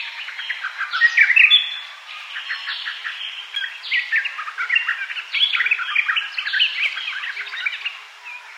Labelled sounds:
Little Greenbul (Eurillas virens)
- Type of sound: song
- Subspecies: virens
- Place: Mabira Forest Visitor's Centre, Uganda
- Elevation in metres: 1200
- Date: 2012-08-14 10:27